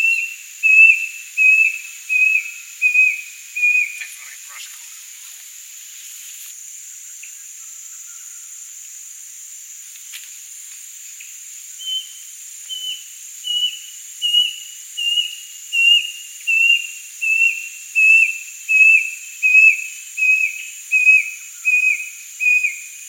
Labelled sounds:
Brush Cuckoo (Cacomantis variolosus)
- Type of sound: song